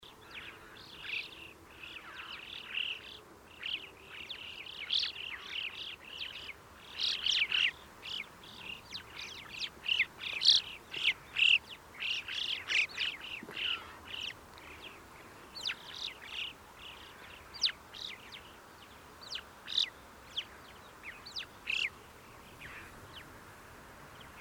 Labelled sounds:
Alpine Chough (Pyrrhocorax graculus)
- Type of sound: flight call
- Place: Coll de Pal, Bagà, Catalunya, Spain
- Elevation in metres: 1900
- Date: 2023-04-03 11:00